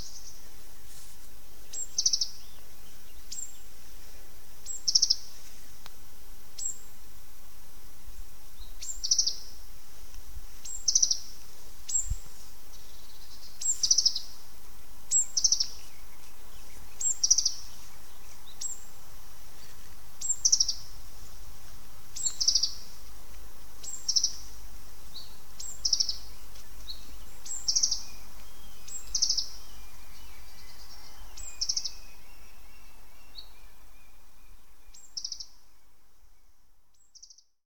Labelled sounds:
Great Tit (Parus major)
- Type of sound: call